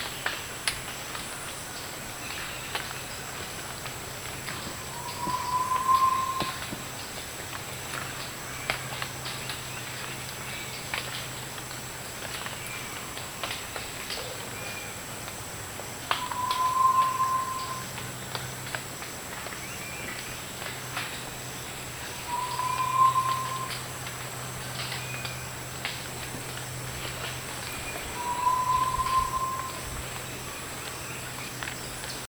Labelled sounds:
Grey Tinamou (Tinamus tao)
- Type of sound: canto